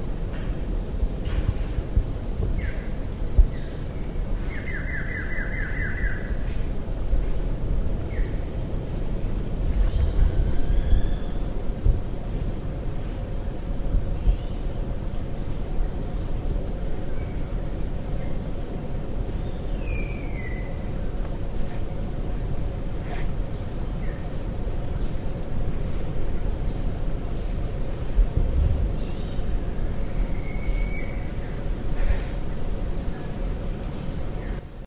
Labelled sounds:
Scarlet-rumped Cacique (Cacicus microrhynchus)
- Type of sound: song